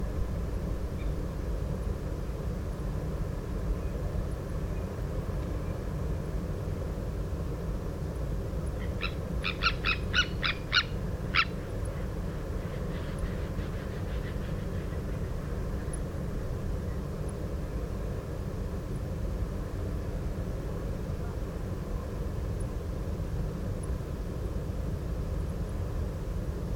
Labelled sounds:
Sandwich Tern (Thalasseus sandvicensis)
- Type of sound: nocturnal flight call
- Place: Devesa de L'Albufera, Valencia, Spain
- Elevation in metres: 0
- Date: 2024-04-02 03:30